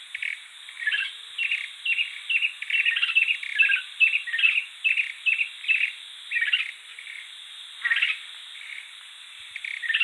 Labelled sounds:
Stripe-chested Antwren (Myrmotherula longicauda)
- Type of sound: song